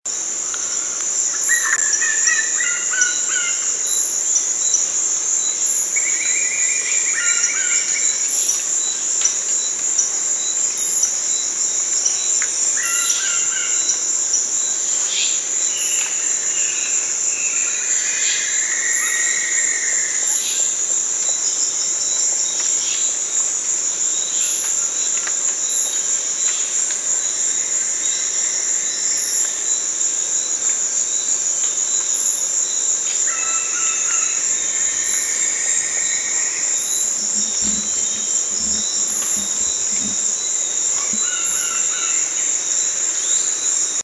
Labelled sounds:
Ringed Woodpecker (Celeus torquatus)